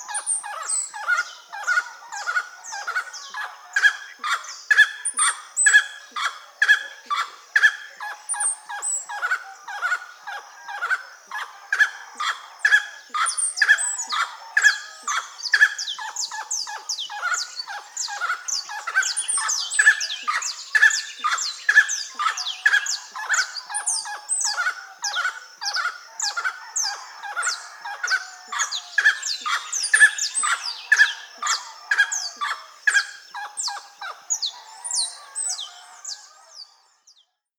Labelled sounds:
Grey-cowled Wood Rail (Aramides cajaneus)
- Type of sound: song